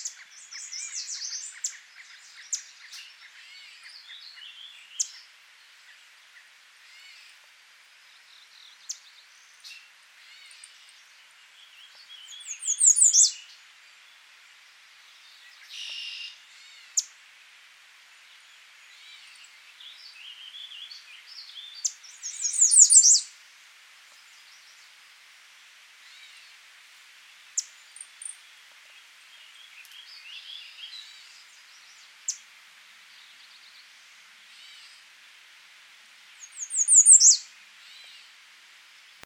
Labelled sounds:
American Redstart (Setophaga ruticilla)